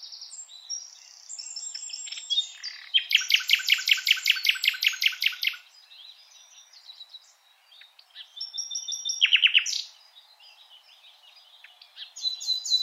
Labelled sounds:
Common Nightingale (Luscinia megarhynchos)
- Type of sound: song